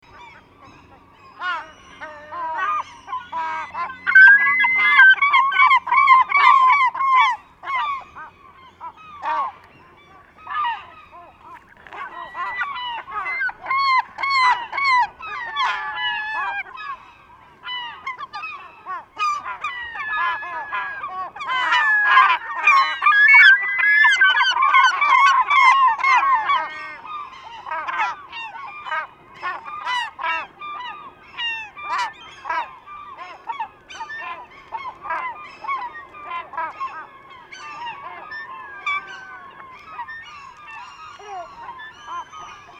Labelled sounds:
Glaucous Gull (Larus hyperboreus)
- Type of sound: call
- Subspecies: barrovianus
- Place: Nome City Dump, Nome Census Area, Alaska, United States
- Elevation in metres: 50
- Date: 2013-05-25 10:00
- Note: natural vocalizations; long calls from several pairs of adult birds, and the various other calls from some of the 80 or so in the flock